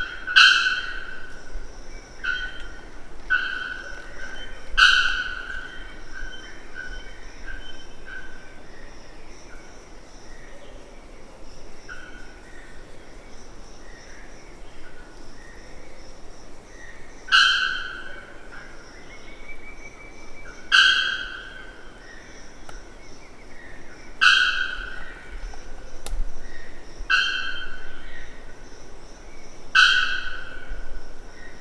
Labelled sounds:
Bare-throated Bellbird (Procnias nudicollis)
- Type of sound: song